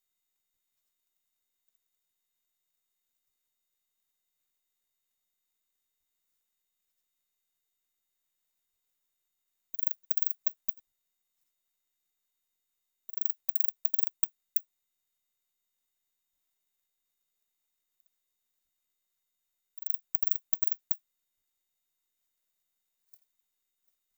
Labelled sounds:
Alpine Saw Bush-cricket (Barbitistes obtusus)
- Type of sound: calling song